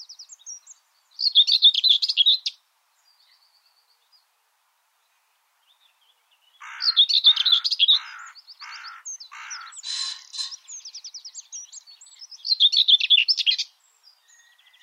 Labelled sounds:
Common Whitethroat (Curruca communis)
- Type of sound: song